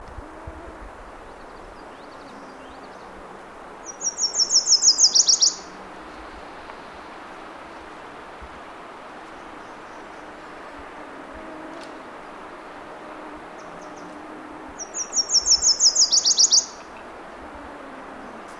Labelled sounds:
Nashville Warbler (Leiothlypis ruficapilla)
- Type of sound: song
- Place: Katahdin Woods & Waters National Monument, Sandbank Camp area, Penobscot County, Maine, United States
- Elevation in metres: 220
- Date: 2017-06-14 10:42
- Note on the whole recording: Recorded in spruces about 200 m west of Sandbank Camp. Equipment: Sony PCM-M10 recorder and a Sennheiser ME67 microphone. Edits: trimmed and normalized to -3 dB